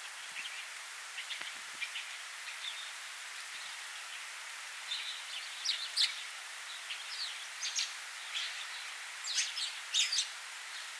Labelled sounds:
Grey-crowned Rosy Finch (Leucosticte tephrocotis)
- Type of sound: call